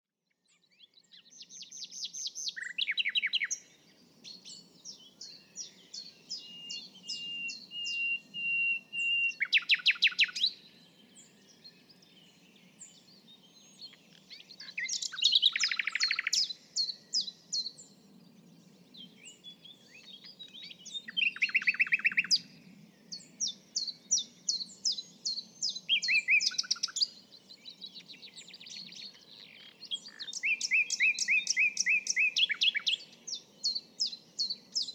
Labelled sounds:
Common Nightingale (Luscinia megarhynchos)
- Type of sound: song
- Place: Arrondissement de Parthenay (near Saurais), Deux-Sèvres, Nouvelle-Aquitaine, France
- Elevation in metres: 190
- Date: 2024-04-11 07:59